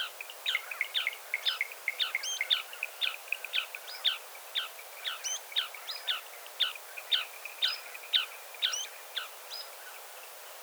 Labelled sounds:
Neblina Tapaculo (Scytalopus altirostris)
- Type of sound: song